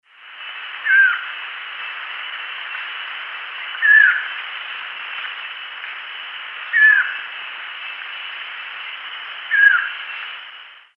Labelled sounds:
White-necked Thrush (Turdus albicollis)
- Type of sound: song
- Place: PN Iguazu, Misiones, Argentina
- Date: 2001-11-23